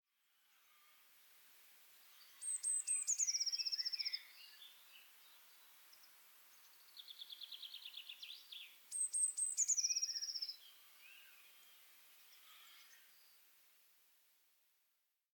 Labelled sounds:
Eurasian Blue Tit (Cyanistes caeruleus)
- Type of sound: song
- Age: adult
- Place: Nordvik, Bergen, Vestland, Norway
- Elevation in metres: 30
- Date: 2021-04-17 17:00